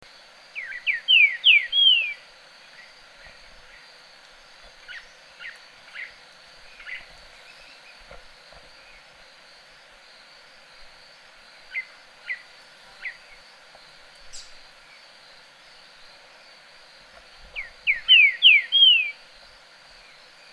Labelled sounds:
Green-winged Saltator (Saltator similis)
- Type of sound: song
- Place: Porto Seguro, Bahia, Brazil
- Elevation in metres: 80
- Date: 2017-05-17 07:00
- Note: possible escape from captivity. FCF2115 - Fonoteca Casa da Floresta